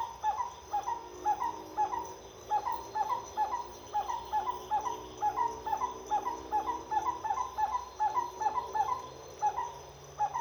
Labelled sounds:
Spot-winged Wood Quail (Odontophorus capueira)